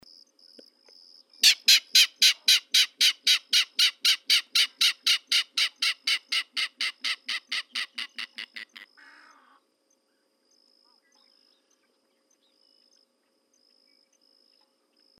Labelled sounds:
Clapper Rail (Rallus crepitans)
- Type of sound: aggressive 'chuffing' vocalization
- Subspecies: saturatus
- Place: E of Sabine River Bridge, Cameron Par., LA, United States
- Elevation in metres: 1
- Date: 2011-05-05 19:00
- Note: Response to playback from a bird seen sitting at edge of saltmarsh and open mudflat, preening